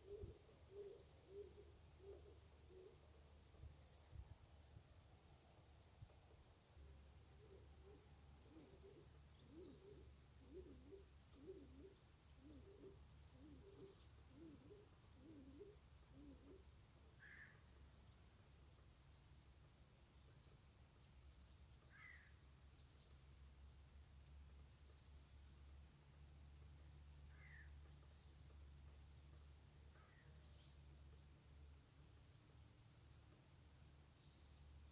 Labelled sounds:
Stock Dove (Columba oenas)
- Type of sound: song